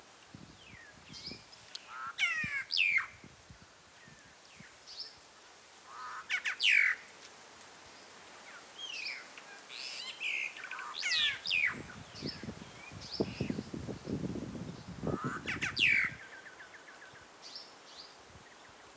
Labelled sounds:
Rüppell's Starling (Lamprotornis purpuroptera)
- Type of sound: song
- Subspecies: purpuroptera
- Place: Kilalinda, Tsavo, Makueni County, Kenya
- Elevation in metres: 500
- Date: 2023-08-28 09:37